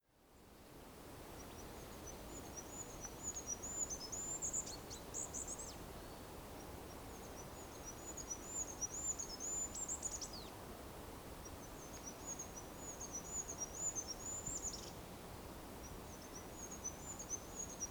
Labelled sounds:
Goldcrest (Regulus regulus)
- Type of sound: song
- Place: Naturpark Stromberg-Heuchelberg, Baden-Württemberg, Germany
- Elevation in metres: 380
- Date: 2016-12-09 15:00